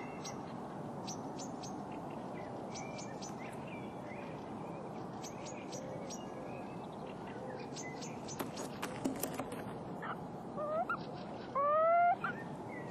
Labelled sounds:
Little Owl (Athene noctua)